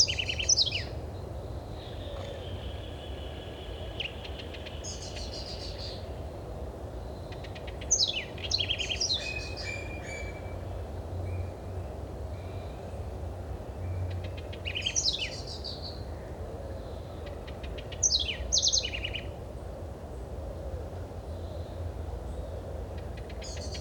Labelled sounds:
House Wren (Troglodytes aedon)
- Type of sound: song